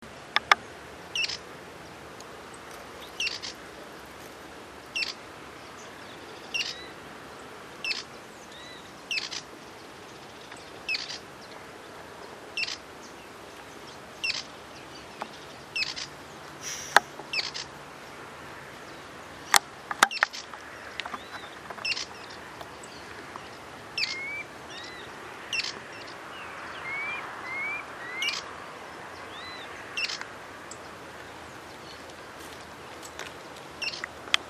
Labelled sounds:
Grey-backed Tachuri (Polystictus superciliaris)
- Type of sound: call
- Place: Serra da Piedade, Minas Gerais, Brazil
- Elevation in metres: 1400
- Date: 2015-07-14 09:40
- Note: ID 100% certain; no filter; montane forest; 2m from the ground . Recorded with Panasonic RR-US511